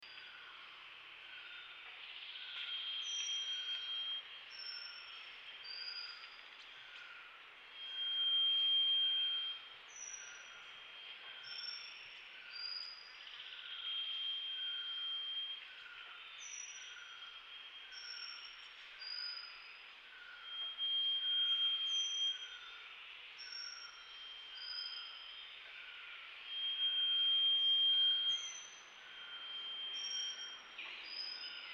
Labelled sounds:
Green Cochoa (Cochoa viridis)
- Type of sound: song
- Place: KM37.5 Jeep Track, Doi Inthanon National Park, Thailand
- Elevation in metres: 1700
- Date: 2016-03-01 13:00
- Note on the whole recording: Midday song, just after a short drizzle but it did seem to evoke the birds to sing. When the sun appeared the songs stopped